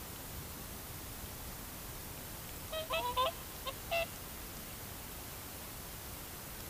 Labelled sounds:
Whooper Swan (Cygnus cygnus)
- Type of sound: nocturnal flight call
- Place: Filey, North Yorkshire, England, United Kingdom
- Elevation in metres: 50
- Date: 2022-10-11 04:10